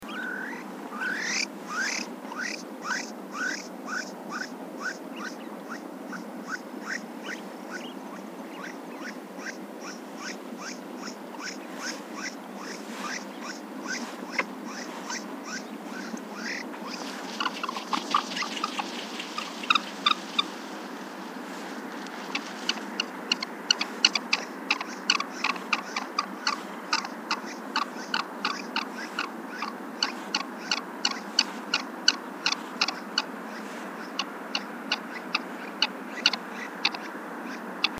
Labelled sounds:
Andean Goose (Chloephaga melanoptera)
- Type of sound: call
- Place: Milloc Bog, Junin, Peru
- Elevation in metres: 4750
- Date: 2009-11-28 07:30
- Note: multiple call types from a pair of birds, first on the ground and then in flight